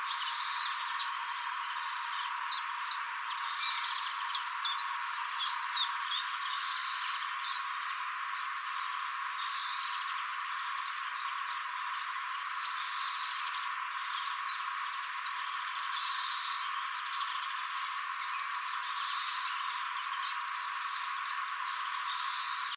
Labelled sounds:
Common Chiffchaff (Phylloscopus collybita)
- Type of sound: subsong